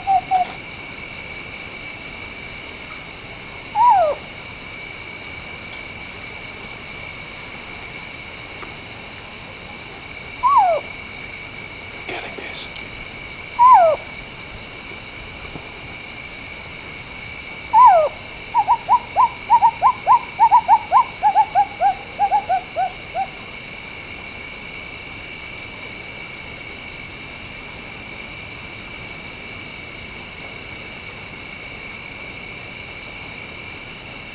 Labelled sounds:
Whiskered Screech Owl (Megascops trichopsis)